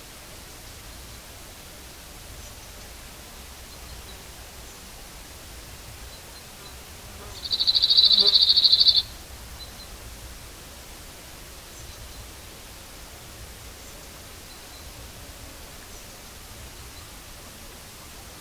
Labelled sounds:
Cirl Bunting (Emberiza cirlus)
- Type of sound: song